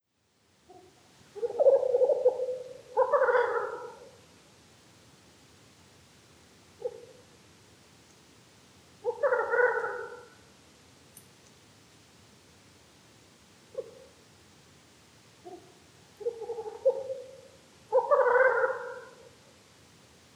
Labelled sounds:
Black Grouse (Lyrurus tetrix)
- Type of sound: song
- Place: Kåddis, Umeå, Västerbottens län, Sweden
- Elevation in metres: 60
- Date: 2022-07-29 05:00